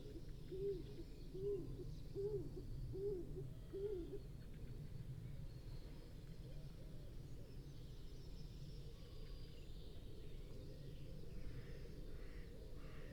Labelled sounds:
Stock Dove (Columba oenas)
- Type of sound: call
- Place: Ryedale District (near Helperthorpe), North Yorkshire, England, United Kingdom
- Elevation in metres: 70
- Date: 2017-03-18 04:58
- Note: Stock dove call ... song ... not filtered ... parabolic ... background noise ... recorded close to nest site